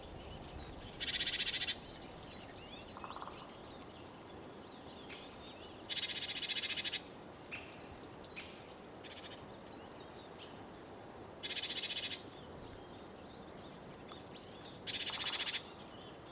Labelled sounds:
Great Tit (Parus major)
- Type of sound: call
- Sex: male
- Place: Arrondissement d’Ath (near Beloeil), Hainaut, Wallonia, Belgium
- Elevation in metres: 70
- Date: 2022-02-27 11:00
- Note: Calls while looking for food. Mixpre 3 + AT4025, +6dB, HP Filter -6dB 400Hz